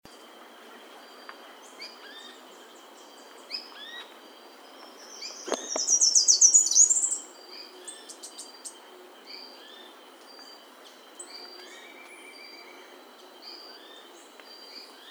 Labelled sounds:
Three-striped Warbler (Basileuterus tristriatus)
- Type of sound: call, song
- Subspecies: meridanus
- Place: San Isidro quarry, Barinas, Venezuela
- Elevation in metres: 1500
- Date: 2008-01-23 09:00
- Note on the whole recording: Natural vocalizations of a pair with mixed flock in shade coffee plantation